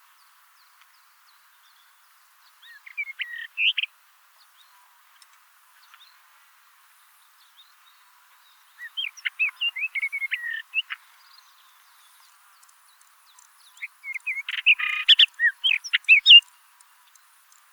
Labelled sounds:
Common Rock Thrush (Monticola saxatilis)
- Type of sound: song